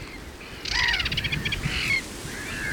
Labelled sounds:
Sedge Warbler (Acrocephalus schoenobaenus)
- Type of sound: call
- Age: adult
- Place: Onlanden, Eelderdiepje, Netherlands
- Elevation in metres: 0
- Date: 2022-04-23 15:30
- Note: Olympus LS-12 + Sennheiser ME66